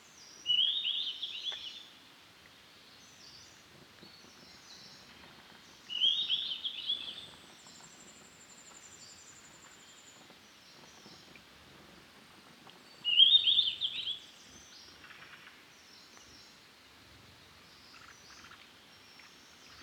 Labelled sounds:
White-browed Bush Robin (Tarsiger indicus)
- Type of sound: song